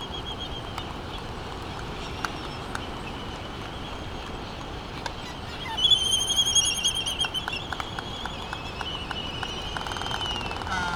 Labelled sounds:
Laysan Albatross (Phoebastria immutabilis)
- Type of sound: display